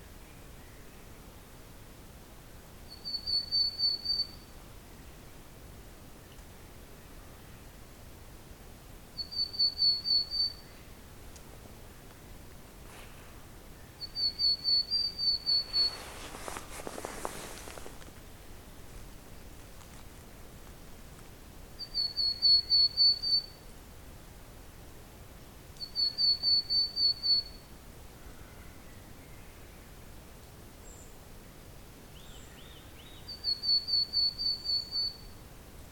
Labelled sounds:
Willow Tit (Poecile montanus)
- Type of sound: song